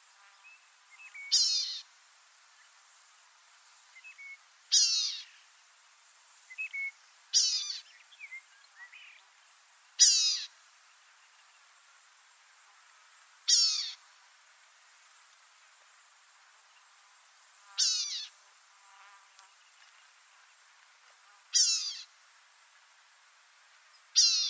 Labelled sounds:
Blue-grey Gnatcatcher (Polioptila caerulea)